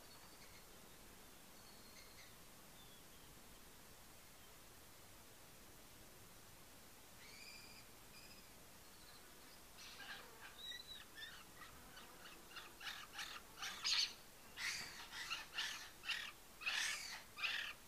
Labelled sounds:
Lesser Kestrel (Falco naumanni)